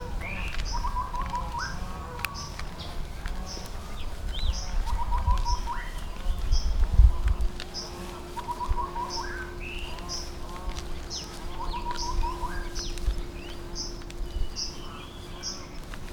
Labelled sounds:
Arctic Warbler (Phylloscopus borealis)
- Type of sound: call
- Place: Yuli Township, Hualien County, Taiwan
- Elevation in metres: 130
- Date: 2023-01-19 08:51